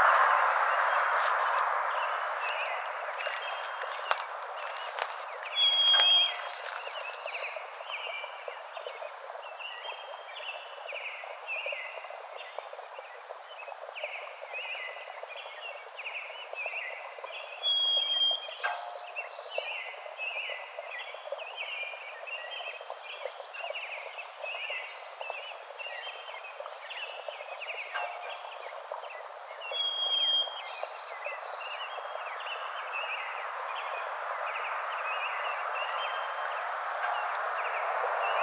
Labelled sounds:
White-throated Sparrow (Zonotrichia albicollis)
- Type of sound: song